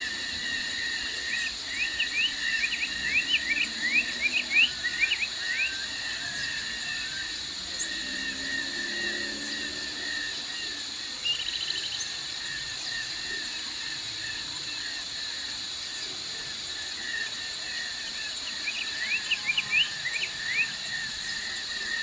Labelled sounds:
Cinnamon Tanager (Schistochlamys ruficapillus)
- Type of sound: song
- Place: Cláudio, Minas Gerais, Brazil
- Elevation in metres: 850
- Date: 2013-04-27 07:01